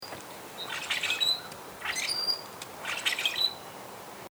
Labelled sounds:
Rusty Blackbird (Euphagus carolinus)
- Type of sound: song
- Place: Concord, Middlesex County, Massachusetts, United States
- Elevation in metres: 40
- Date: 2015-04-12 11:30
- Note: MODIFICATION: No. HABITAT: Bird at about waste level. Habitat consisted of wooded area (deciduous) between a river and pond. There were some thickets, as well. No green leaves yet. BEHAVIOR: Tended to fan out its tail to one side or the other (but not in correspondence with wing, so did not seem like a full stretch). Flying around a generally small area. PLUMAGE: Adult male breeding. EXTRA: Very nice out. 55 F, sunny, very few clouds, winds from SW. Multiple Rusties seen